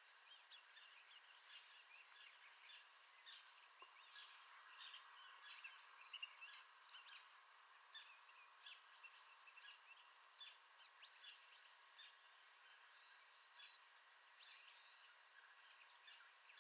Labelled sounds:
Curve-billed Thrasher (Toxostoma curvirostre)